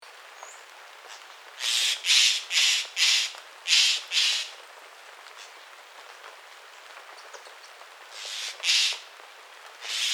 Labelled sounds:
Beautiful Jay (Cyanolyca pulchra)
- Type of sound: call
- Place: Colombia Reserva Natural Cerro El Ingles, Valle del Cauca, Colombia
- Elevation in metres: 1900
- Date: 2008-07-30 07:20